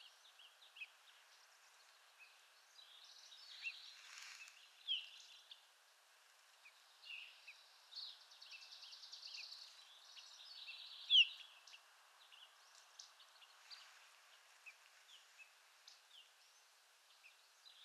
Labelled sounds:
Olive Warbler (Peucedramus taeniatus)